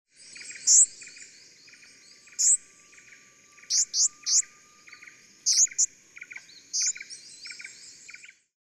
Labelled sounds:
Yellow-rumped Flowerpecker (Prionochilus xanthopygius)
- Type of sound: call
- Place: Rainforest Discovery Center, Sepilok, Sabah, Borneo, Malaysia
- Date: 2017-02-10 08:00
- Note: Calls, first in flight then perched